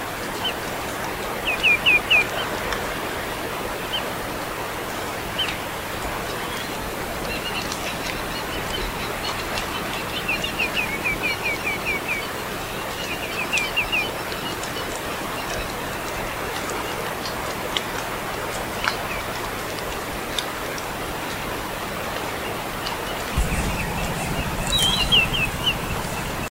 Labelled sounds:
Common Redshank (Tringa totanus)